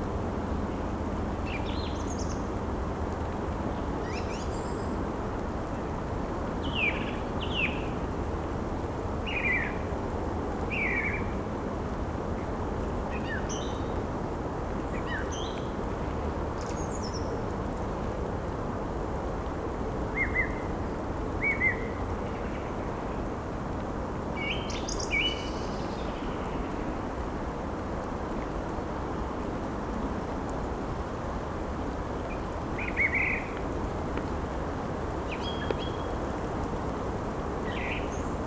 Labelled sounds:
Song Thrush (Turdus philomelos)
- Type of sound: song